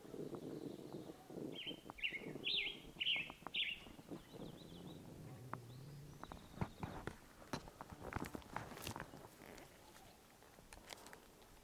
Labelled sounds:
Hepatic Tanager (Piranga hepatica)
- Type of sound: song
- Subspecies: hepatica
- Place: Old Baldy Trail, Madera Canyon, Santa Cruz County, Arizona, United States
- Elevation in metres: 2000
- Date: 2016-07-03 11:15
- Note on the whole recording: Recorded along trail between trailhead parking area and Josephine Saddle